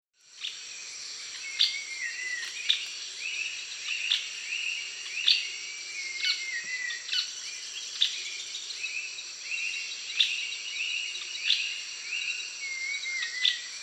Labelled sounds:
Ochre-bellied Flycatcher (Mionectes oleagineus)
- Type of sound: song
- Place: La Selva biological station, Heredia, Costa Rica
- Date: 2010-03-14 06:30
- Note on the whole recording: (Background: Bright-rumped Attila, White-breasted Wood Wren)